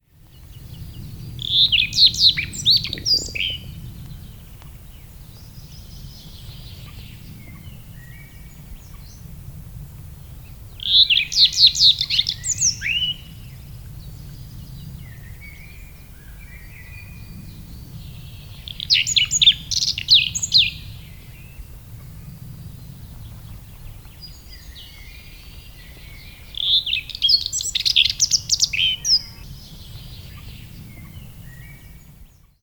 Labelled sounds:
Common Redstart (Phoenicurus phoenicurus)
- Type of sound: song
- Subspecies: samamisicus
- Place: Akseki NP, Antalya Province, Turkey
- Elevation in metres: 700
- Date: 2012-05-16 07:00